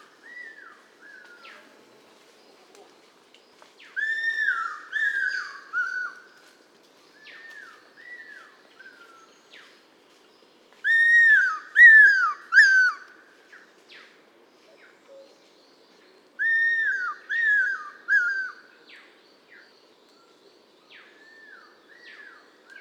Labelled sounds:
Cuckoo Roller (Leptosomus discolor)
- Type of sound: song